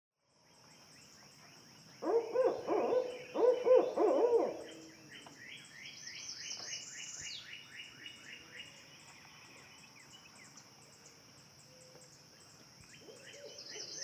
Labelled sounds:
Barred Owl (Strix varia)
- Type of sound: song
- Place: River Lakes Conservation Area near Viera, Brevard Co, Florida, United States
- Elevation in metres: 0
- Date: 2018-05-03 06:30